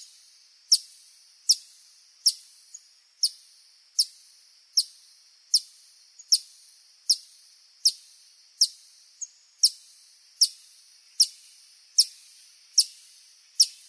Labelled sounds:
Rivoli's Hummingbird (Eugenes fulgens)